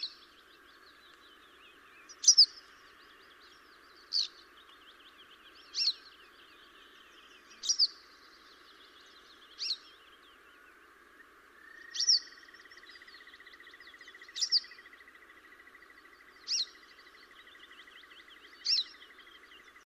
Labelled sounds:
Western Yellow Wagtail (Motacilla flava)
- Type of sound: alarm call